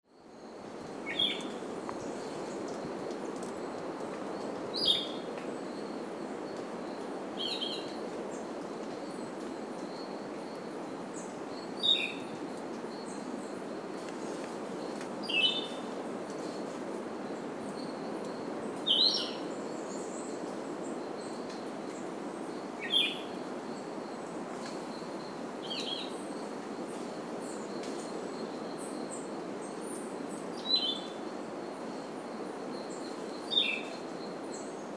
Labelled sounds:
Andean Solitaire (Myadestes ralloides)
- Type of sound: song
- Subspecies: venezuelensis
- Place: Parque Nacional Podocarpus, San Francisco, Zamora Chinchipe, Ecuador
- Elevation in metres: 2200
- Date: 2013-12-10 05:50
- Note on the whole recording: Registrado dentro de un bosque montano de las estribaciones orientales de Los Andes del sur del Ecuador, esta especie es muy común en este sector